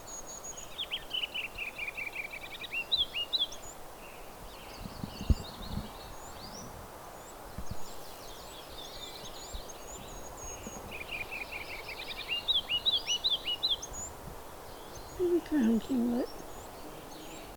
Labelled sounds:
Ruby-crowned Kinglet (Corthylio calendula)
- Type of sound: song